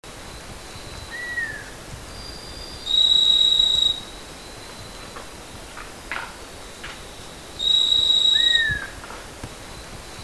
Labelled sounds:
Hodgson's Frogmouth (Batrachostomus hodgsoni)
- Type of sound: call
- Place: KM21, Doi Angkhang, Chiang Mai, Thailand
- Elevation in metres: 1800
- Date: 2014-03-01 18:40